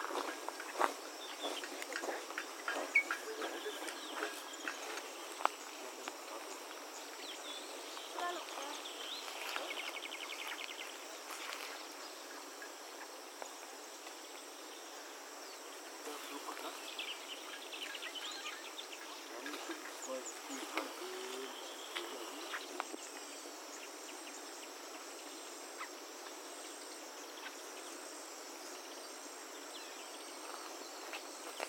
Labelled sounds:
Madagascar Starling (Hartlaubius auratus)
- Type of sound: song